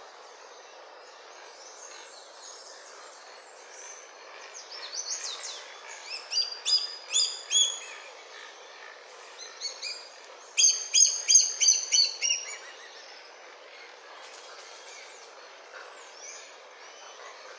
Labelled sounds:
Common Black Hawk (Buteogallus anthracinus)
- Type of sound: song